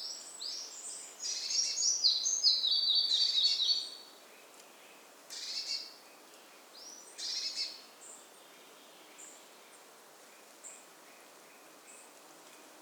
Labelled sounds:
Red-breasted Flycatcher (Ficedula parva)
- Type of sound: song